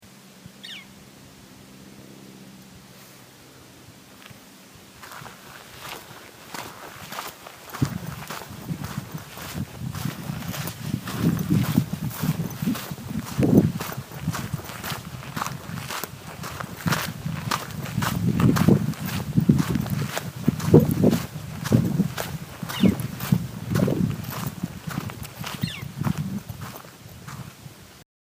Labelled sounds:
Northern Flicker (Colaptes auratus)
- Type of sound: call
- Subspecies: cafer
- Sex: male
- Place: Ramona, San Diego County, California, United States
- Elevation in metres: 420
- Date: 2015-12-03 11:15
- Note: The male was first heard in the distance as I was making my way back to the oak grove from the east. As I came over the hill I could hear it in the distance, then saw it fly in the nearest tall oak tree. I managed to get some good call recordings, but as I moved closer to get better sound and pictures, it flew off towards the oak grove